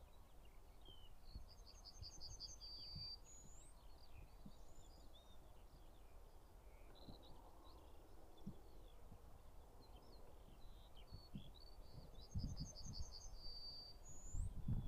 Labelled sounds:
Yellowhammer (Emberiza citrinella)
- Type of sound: song
- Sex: male
- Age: adult
- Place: Gmina Gidle (near Zawada), częstochowski, Śląskie, Poland
- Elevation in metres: 220
- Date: 2021-05-09 09:00